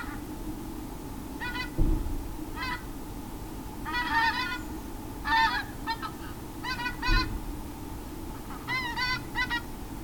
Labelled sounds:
Pink-footed Goose (Anser brachyrhynchus)